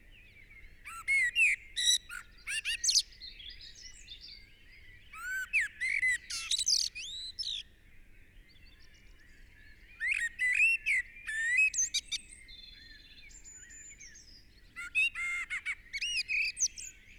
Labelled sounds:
Common Blackbird (Turdus merula)
- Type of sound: song